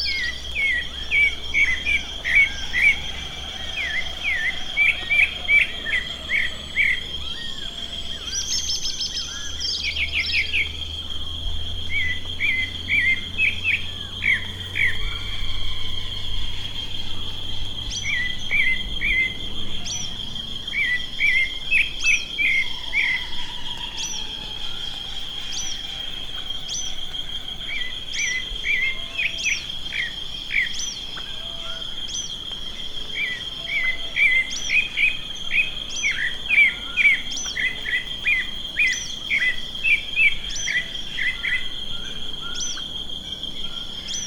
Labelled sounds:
Pale-breasted Thrush (Turdus leucomelas)
- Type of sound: song